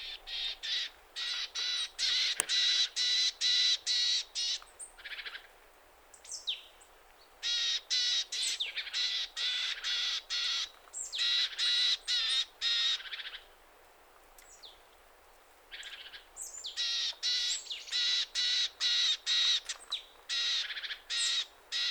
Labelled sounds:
Willow Tit (Poecile montanus)
- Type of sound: call